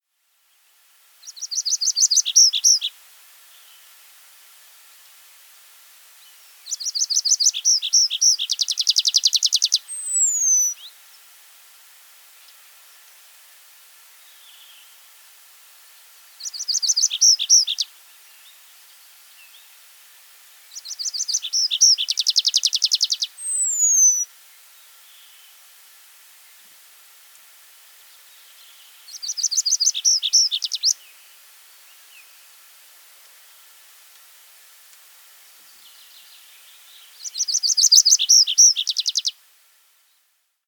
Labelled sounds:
Tree Pipit (Anthus trivialis)
- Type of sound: song
- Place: Verdal, Nord-Trøndelag, Norway
- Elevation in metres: 440
- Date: 2015-05-05 06:00